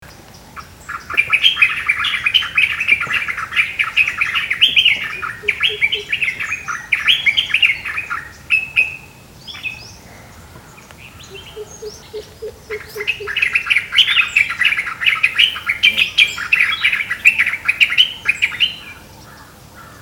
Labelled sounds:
White-browed Bulbul (Pycnonotus luteolus)
- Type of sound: call
- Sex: female, male
- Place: Yeoor hills, Thane, Maharashtra, India
- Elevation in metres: 100
- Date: 2014-12-24 09:49